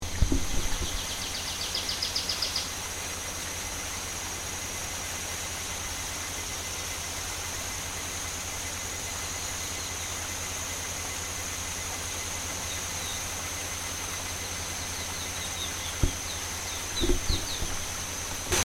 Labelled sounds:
Buff-rumped Warbler (Myiothlypis fulvicauda)
- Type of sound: song
- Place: Guaduas, Cundinamarca, Colombia
- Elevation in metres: 1300
- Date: 2017-04-12 07:00